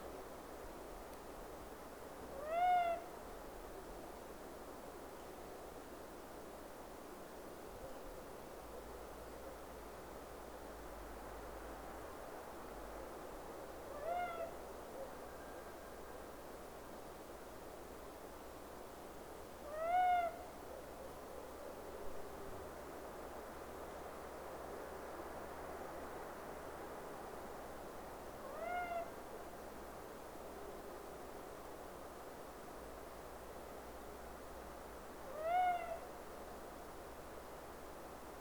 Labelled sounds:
Boreal Owl (Aegolius funereus)
- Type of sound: call
- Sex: male
- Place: Knyszyn Forest, Poland
- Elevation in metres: 150
- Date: 2014-02-28 18:00